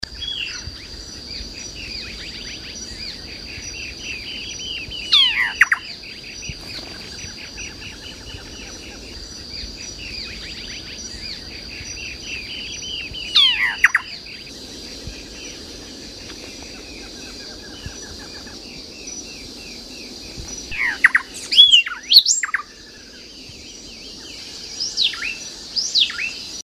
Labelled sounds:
Moustached Wren (Pheugopedius genibarbis)
- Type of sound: call
- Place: Brazil APA de Grumari - RJ, Brazil
- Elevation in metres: 15
- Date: 2007-11-14 07:30